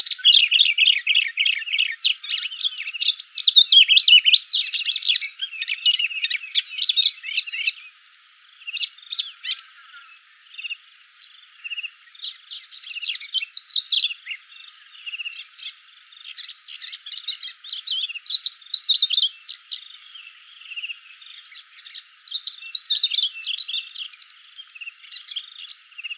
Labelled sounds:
Yellow-bellied Eremomela (Eremomela icteropygialis)
- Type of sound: call
- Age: adult
- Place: Maquassi Hills Local Municipality (near Witpoort), Southern DC, North West, South Africa
- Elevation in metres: 1400
- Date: 2020-12-18 06:00
- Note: Bird was calling from scattered thorn trees. Many birds were Mimimcked - I hear Brown-crowned Tchagra, African Quailfinch, Orange River Francolin, Crowned Lapwing, Greater Striped Swallow